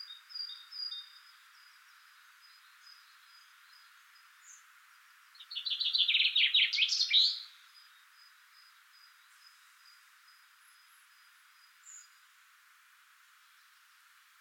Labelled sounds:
Common Chaffinch (Fringilla coelebs)
- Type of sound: song